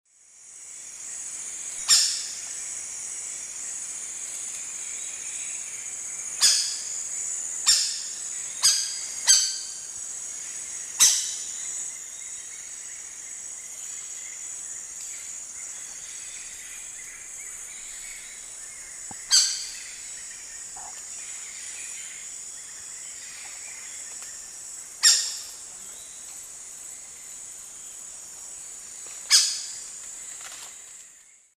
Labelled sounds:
Black-necked Red Cotinga (Phoenicircus nigricollis)
- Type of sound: call
- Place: Orellana: 'Yuturi Lodge', s-bank Río Napo, Ecuador
- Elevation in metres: 220
- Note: Moore et al. 2013: Bird Sounds of Ecuador DVD Female-plumaged bird